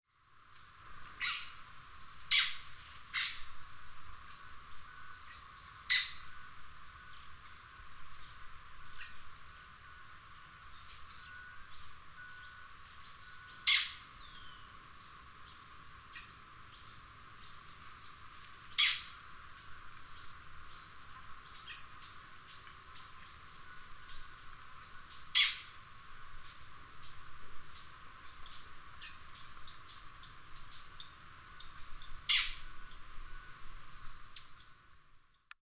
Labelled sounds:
Black-headed Saltator (Saltator atriceps)
- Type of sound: call
- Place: El Bicentenario, San Salvador, La Libertad, El Salvador
- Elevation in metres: 850
- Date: 2012-10-26
- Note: Amplified recording. Recorded at Parque Bicentenario